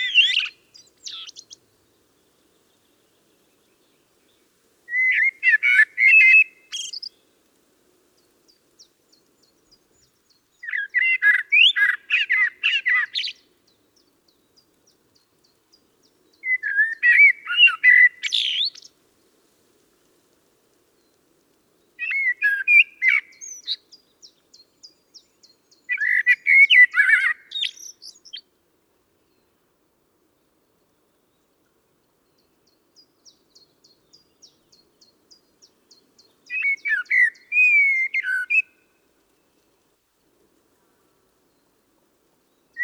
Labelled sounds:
Common Blackbird (Turdus merula)
- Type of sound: song